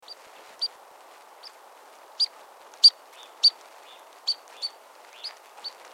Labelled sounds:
Red Phalarope (Phalaropus fulicarius)
- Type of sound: flight call
- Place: Gaswell Road, Barrow, North Slope Borough, Alaska, United States
- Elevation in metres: 0
- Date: 2015-06-13 15:58